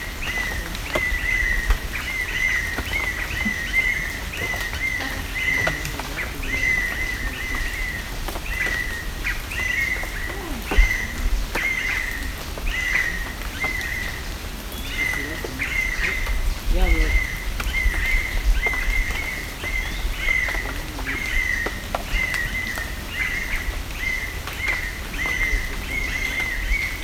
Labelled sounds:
Subtropical Cacique (Cacicus uropygialis)
- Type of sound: call
- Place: Cabañas San Isidro, Cosanga, Napo, Ecuador
- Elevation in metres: 2100
- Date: 2019-01-20 12:58
- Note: We saw one and heard several other birds. The bird flew near some nests. This might be begging calls as we didn't see the rest of the birds